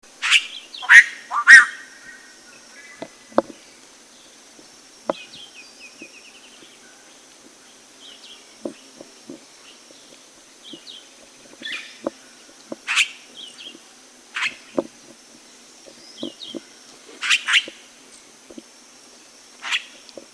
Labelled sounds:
Red-rumped Cacique (Cacicus haemorrhous)
- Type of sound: call, song
- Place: RPPN Estação Veracel, Porto Seguro, Bahia, Brazil
- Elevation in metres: 90
- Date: 2016-09-08 07:00
- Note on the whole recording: FCF01790 - Fonoteca Casa da Floresta